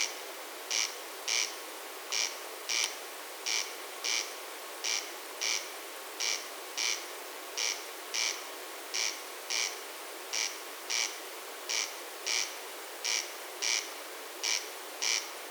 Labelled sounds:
Corn Crake (Crex crex)
- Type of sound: song